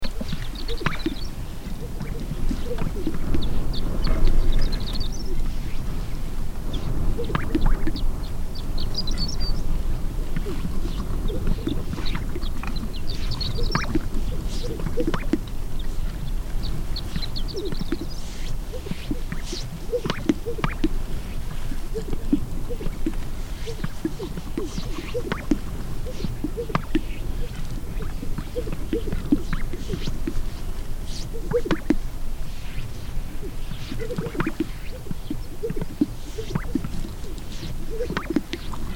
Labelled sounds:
Sage Grouse (Centrocercus urophasianus)
- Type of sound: song
- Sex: male
- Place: Grouse lek, Jackson County, Colorado, United States
- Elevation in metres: 2600
- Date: 2015-04-25 05:29